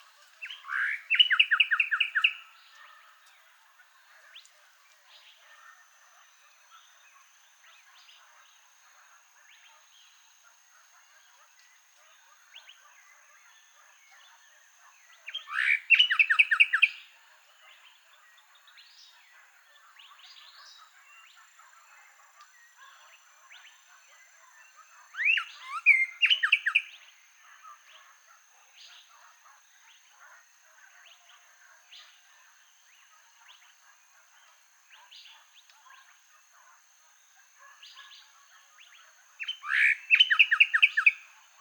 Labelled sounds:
Blue Mockingbird (Melanotis caerulescens)
- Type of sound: song
- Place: Oaxaca, San Augustin Etla, terreno de Golf, Mexico
- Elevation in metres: 1700
- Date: 2020-05-01 20:00
- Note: wildtronics mono amplified, tascam DR05 audacity aufilter y normalized -10db song just before night